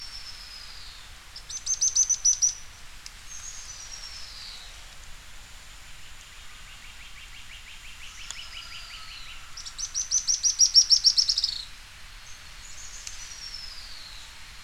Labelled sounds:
Araucaria Tit-Spinetail (Leptasthenura setaria)
- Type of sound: song
- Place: Sao Francisco de Paula, Rio Grande do Sul, Brazil
- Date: 2005-08-05 07:00
- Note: ID certainty 100%. (Archiv. tape 380 side B track 5 seq. A)